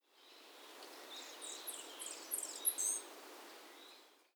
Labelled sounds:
Collared Flycatcher (Ficedula albicollis)
- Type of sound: call, excitement call while visiting nest hole
- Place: ROD Browarnik (near Tychy), Tychy, śląskie, Poland
- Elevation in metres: 260
- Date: 2020-05-11 15:17